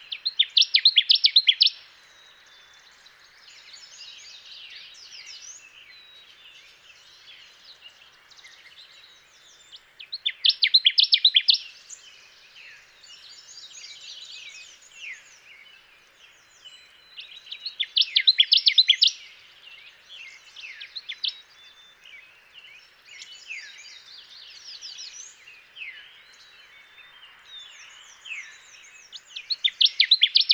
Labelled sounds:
Connecticut Warbler (Oporornis agilis)